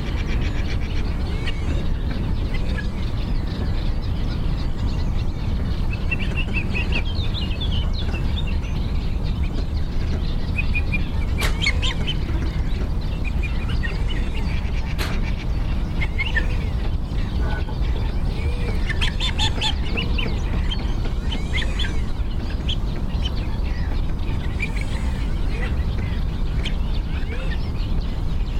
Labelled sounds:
Common Pochard (Aythya ferina)
- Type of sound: song